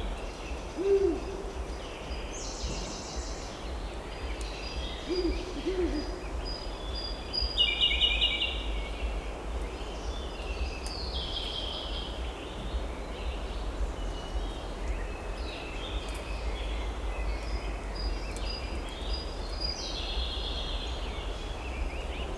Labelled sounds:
Ural Owl (Strix uralensis)